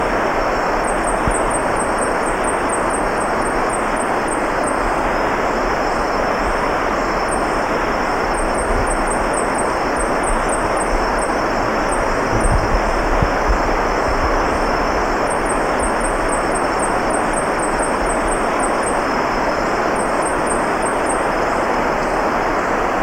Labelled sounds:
Violet-headed Hummingbird (Klais guimeti)
- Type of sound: Song
- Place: Parque Nacional Podocarpus, sector Rio Bombuscaro, Zamora-Chinchipe, Ecuador
- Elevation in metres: 1000
- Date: 1996-11-13
- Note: Male, perched in open. Rushing creek in background